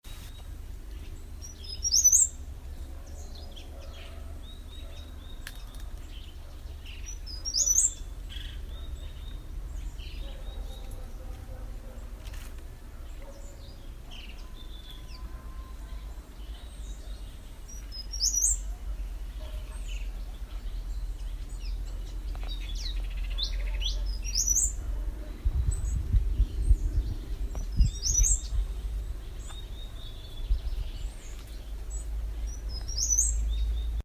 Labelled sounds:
Cabanis's Wren (Cantorchilus modestus)
- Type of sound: call
- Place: Hotel El Bosque, Monteverde, Puntarenas, Costa Rica
- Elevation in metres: 1400
- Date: 2016-07-28 15:30
- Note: Calling from low shrubs about 15ft from me. I believe this would be Cabani's Wren as per the recent split